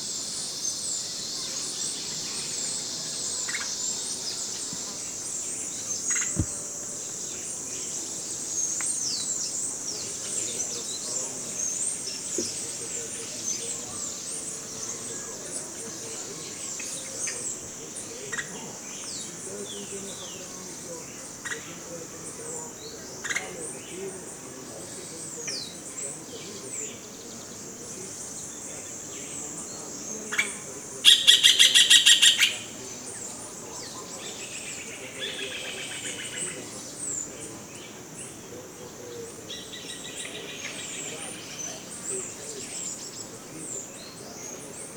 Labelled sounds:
Hispaniolan Woodpecker (Melanerpes striatus)